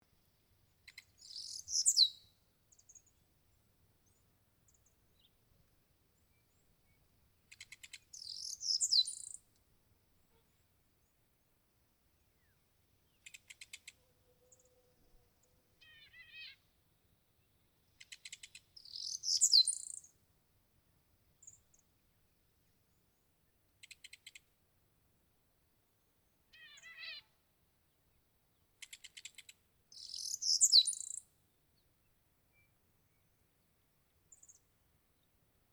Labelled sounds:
Cinnamon-breasted Bunting (Emberiza tahapisi)
- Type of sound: song
- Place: Hwange, Matabeleland North, Zimbabwe
- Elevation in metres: 1000
- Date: 2015-04-09 13:30
- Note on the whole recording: Muddy clearing in Acacia savanna habitat